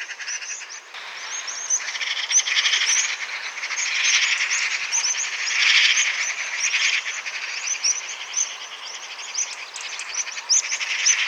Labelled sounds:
Eurasian Magpie (Pica pica)